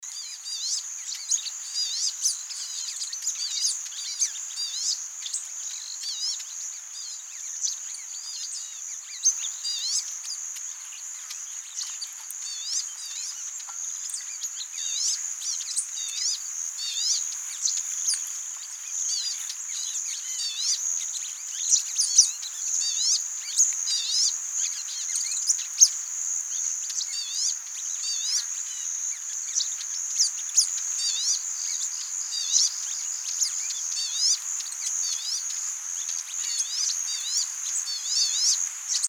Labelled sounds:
Nile Valley Sunbird (Hedydipna metallica)
- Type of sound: call, song
- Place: Jazan, Saudi Arabia
- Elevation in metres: 160
- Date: 2014-01-22 17:00
- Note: 4 males fighting